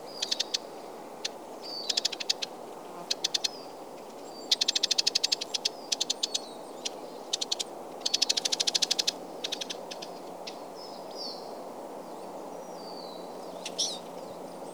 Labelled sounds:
Eurasian Siskin (Spinus spinus)
- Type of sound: call
- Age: juvenile
- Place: Kåddis, Umeå, Västerbottens län, Sweden
- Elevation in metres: 60
- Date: 2017-07-25 09:30